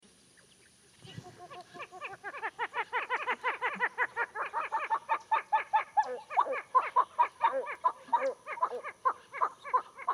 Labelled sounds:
Pied-billed Grebe (Podilymbus podiceps)
- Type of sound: call, song
- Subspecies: podiceps
- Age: adult
- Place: San Bernardino National Wildlife Refuge, Cochise County, Arizona, United States
- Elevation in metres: 1100
- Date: 2020-07-15 12:53
- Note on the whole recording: song duet and then pair contact call from a nesting pair